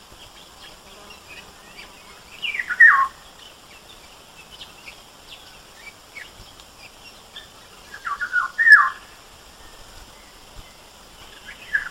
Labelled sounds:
Eurasian Golden Oriole (Oriolus oriolus)
- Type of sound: song